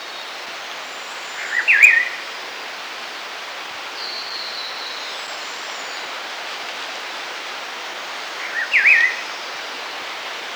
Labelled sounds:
Malayan Laughingthrush (Trochalopteron peninsulae)
- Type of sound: song
- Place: Peninsular Malaysia (near Tanah Rata), Pahang, Malaysia
- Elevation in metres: 1500
- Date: 1984-07-30 07:40
- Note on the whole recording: One in forest undergrowth, at edge of forest at Sungai Bertam